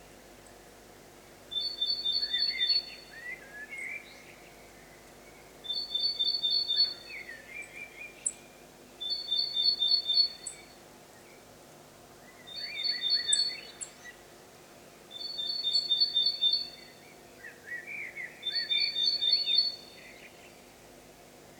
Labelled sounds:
Song Thrush (Turdus philomelos)
- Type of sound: flight call, nocturnal flight call
- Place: Wijk bij Duurstede, Utrecht, Netherlands
- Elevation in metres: 4
- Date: 2020-03-19 4:53